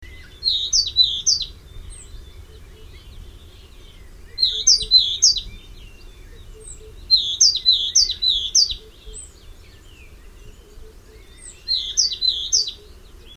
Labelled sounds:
Yellow-bellied Tit (Pardaliparus venustulus)
- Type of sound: song
- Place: Xialongmen National Forest Reserve, Beijing, China